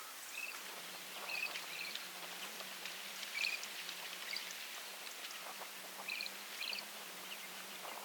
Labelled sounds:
Great Grey Shrike (Lanius excubitor)
- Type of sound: song
- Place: Essen, Antwerpen, Vlaanderen, Belgium
- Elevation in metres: 30
- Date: 2018-10-12 00:00